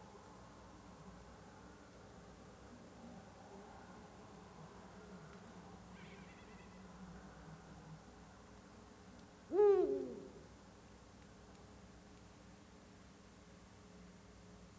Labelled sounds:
Eurasian Eagle-Owl (Bubo bubo)
- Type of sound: song